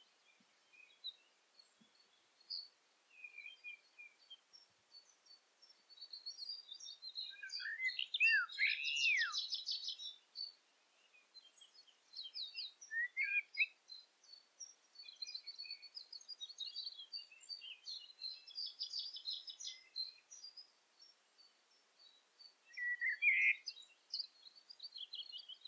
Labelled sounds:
Common Blackbird (Turdus merula)
- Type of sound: song